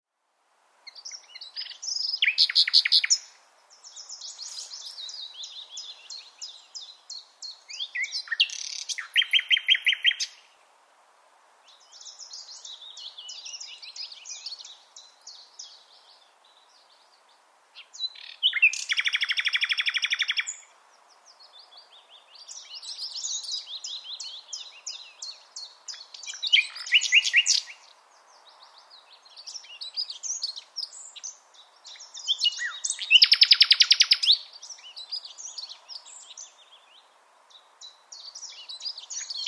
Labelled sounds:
Common Nightingale (Luscinia megarhynchos)
- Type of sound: Song
- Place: Pompstation Scheveningen, Meijendel, Den Haag, ZH, Netherlands
- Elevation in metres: 8
- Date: 2012-04-11 07:10